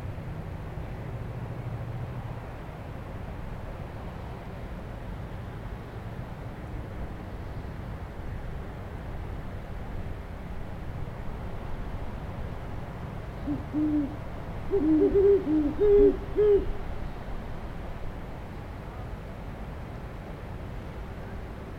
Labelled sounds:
Great Horned Owl (Bubo virginianus)
- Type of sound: song